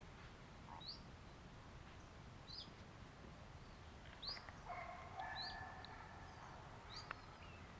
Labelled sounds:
Common Chiffchaff (Phylloscopus collybita)
- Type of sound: call
- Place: Zvenigovsky District, Mari El Republic, Russian Federation
- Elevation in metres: 70
- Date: 2013-08-13 09:00